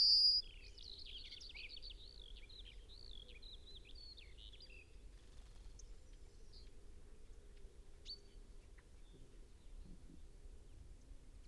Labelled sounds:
Yellowhammer (Emberiza citrinella)
- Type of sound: song